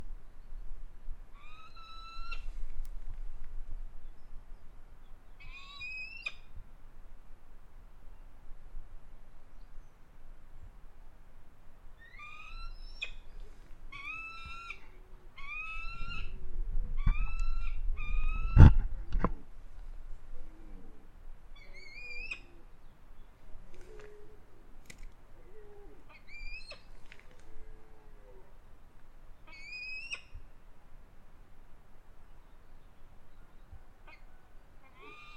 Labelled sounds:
Peregrine Falcon (Falco peregrinus)
- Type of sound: call
- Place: Gmina Szczawnica (near Szczawnica), nowotarski, małopolskie, Poland
- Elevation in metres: 550
- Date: 2018-09-20 06:00